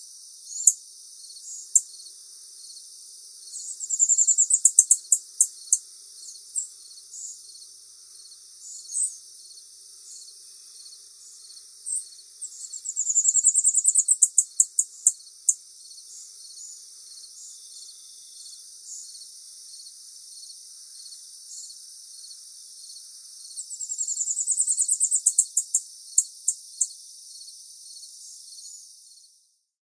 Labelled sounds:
Field Sparrow (Spizella pusilla)
- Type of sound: twittering